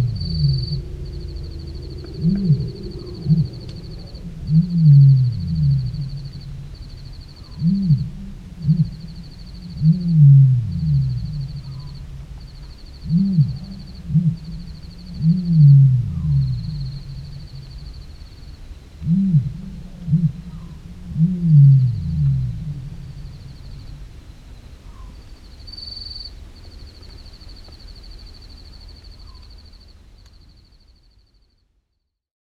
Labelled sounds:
Common Ostrich (Struthio camelus)
- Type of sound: song